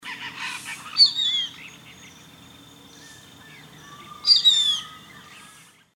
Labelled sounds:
Plumbeous Kite (Ictinia plumbea)
- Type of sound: song
- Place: Aquidauana, MS. Road to Barra Mansa, Brazil
- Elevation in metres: 174
- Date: 2000-01-11 07:39